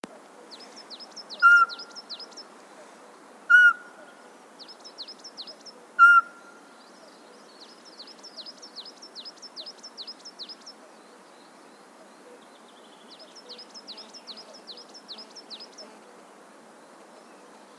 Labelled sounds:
Eurasian Pygmy Owl (Glaucidium passerinum)
- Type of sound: song
- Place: Habkern, Interlaken District, Canton of Bern, Switzerland
- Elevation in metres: 1700
- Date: 2014-05-18 08:30
- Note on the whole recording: same bird as XC178565. In large clearing of subalpine coniferous forest